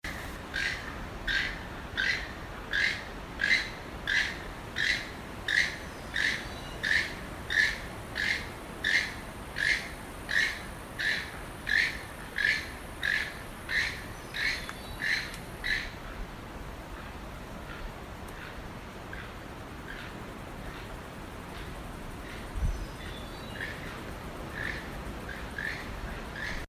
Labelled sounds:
Keel-billed Toucan (Ramphastos sulfuratus)
- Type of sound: call
- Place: Reserva Curi-Cancha, Monteverde, Costa Rica
- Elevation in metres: 1500
- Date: 2016-07-30 15:30
- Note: Same birds as XC332512 but only one of them vocalizing in this cut. About 35ft up in a tree directly above me. Amplified and high pass filter with Audacity